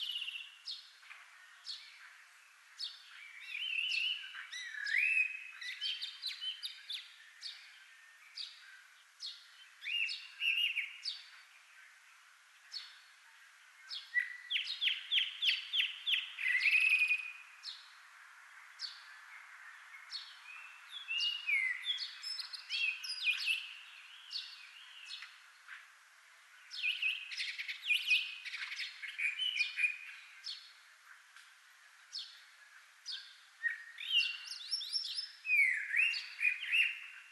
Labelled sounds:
Eurasian Tree Sparrow (Passer montanus)